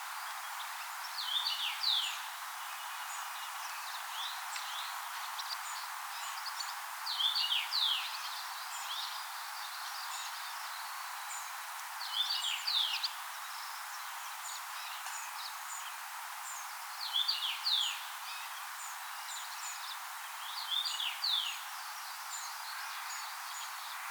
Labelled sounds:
Common Rosefinch (Carpodacus erythrinus)
- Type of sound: song
- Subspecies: grebnitskii
- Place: Rechka Mishiha village at Baikal Ringing Station, Tankhoy, Irkutsk, Russian Federation
- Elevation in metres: 461
- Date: 2018-05-27 06:46